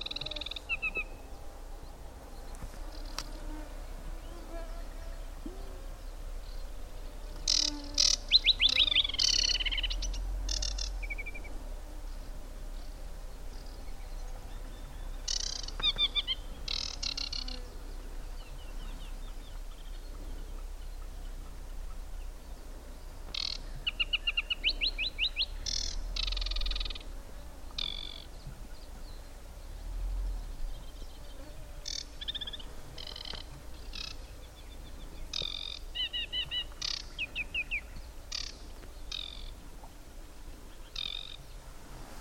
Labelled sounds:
Aquatic Warbler (Acrocephalus paludicola)
- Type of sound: song